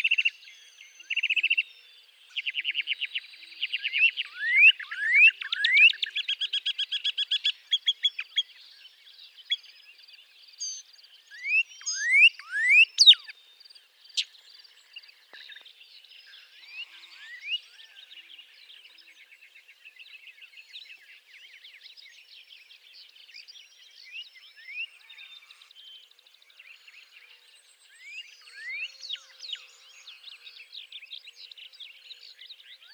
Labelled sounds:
Pyrrhuloxia (Cardinalis sinuatus)
- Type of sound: song